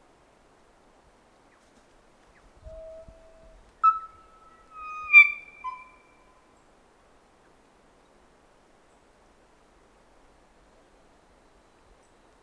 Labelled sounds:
North Island Kokako (Callaeas wilsoni)